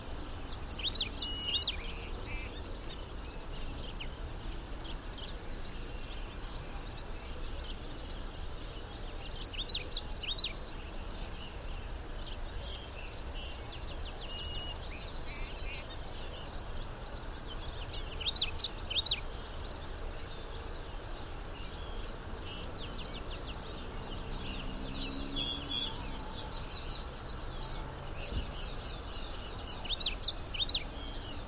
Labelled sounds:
Common Yellowthroat (Geothlypis trichas)
- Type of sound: song
- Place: Ciénegas del Lerma, México, Mexico
- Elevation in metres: 2600
- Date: 2015-06-21 07:30
- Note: Not seen but confident with id, in humid srub, not reeds